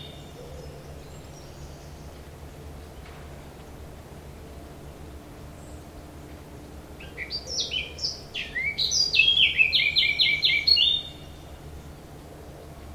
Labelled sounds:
Eurasian Blackcap (Sylvia atricapilla)
- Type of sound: song